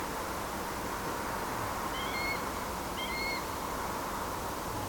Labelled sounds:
Little Grebe (Tachybaptus ruficollis)
- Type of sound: nocturnal flight call
- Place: Tierp, Tierp Municipality, Uppsala län, Sweden
- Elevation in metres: 30
- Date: 2020-04-21 00:00